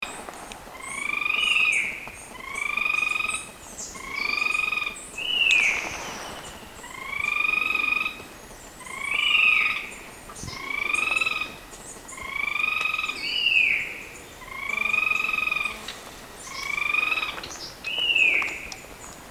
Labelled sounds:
Spillmann's Tapaculo (Scytalopus spillmanni)
- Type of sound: song
- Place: Reserva Rio Blanco, Aguas de Manizales, Manizales, Colombia
- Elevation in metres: 2600
- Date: 2017-08-12 10:00